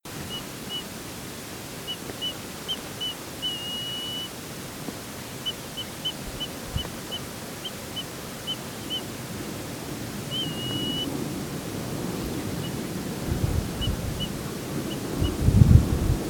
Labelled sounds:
Double-banded Courser (Rhinoptilus africanus)
- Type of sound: call
- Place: Cradock, Stormberg District, Eastern Cape, South Africa
- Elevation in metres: 1000
- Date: 2015-08-01 13:30
- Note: Soft contact calls given by a single adult in response to playback. Playback was used to lure the bird closer for photographic purposes